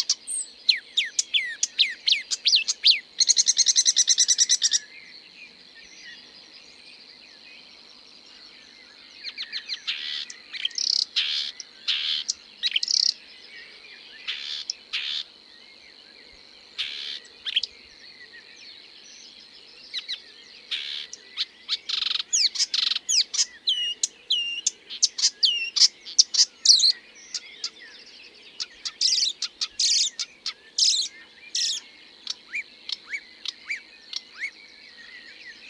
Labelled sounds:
Marsh Warbler (Acrocephalus palustris)
- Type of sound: song